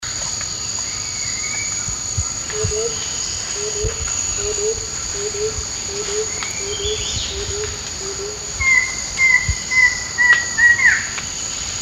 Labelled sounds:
Gilded Barbet (Capito auratus)
- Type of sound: song
- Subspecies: punctatus
- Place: Orellana: 'Maxus' road km 37 (27 km SSE Pompeya), Ecuador
- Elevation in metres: 250
- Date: 1994-10-31 7:50